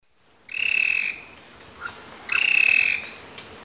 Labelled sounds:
Snethlage's Tody-Tyrant (Hemitriccus minor)
- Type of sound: call
- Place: Rio Branco, Parque Nacional do Viruá, Caracaraí, Roraima, Brazil
- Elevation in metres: 60
- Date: 2010-12-08 08:30